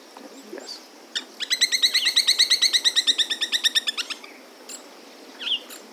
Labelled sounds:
Eastern Grey Woodpecker (Dendropicos spodocephalus)
- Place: Kwa Kuchinia, Babati Rural, Manyara Region, Tanzania
- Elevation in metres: 1100
- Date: 2023-04-25 12:30